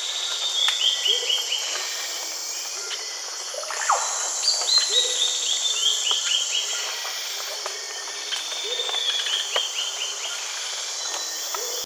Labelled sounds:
Black-tailed Leaftosser (Sclerurus caudacutus)
- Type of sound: song